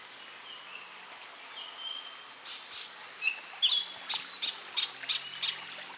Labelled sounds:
Yellow Oriole (Icterus nigrogularis)
- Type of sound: subsong
- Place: Quebrada Madrigal, Cambao, Cundinamarca, Colombia
- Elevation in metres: 220
- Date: 2022-08-06 10:17
- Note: DCB 854-3g